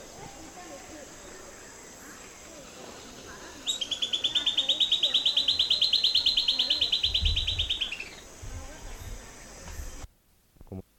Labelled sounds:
Silvered Antbird (Sclateria naevia)